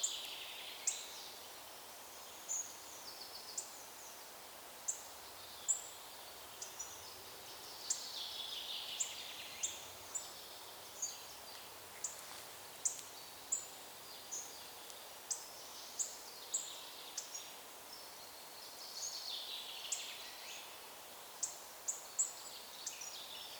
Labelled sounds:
Hawfinch (Coccothraustes coccothraustes)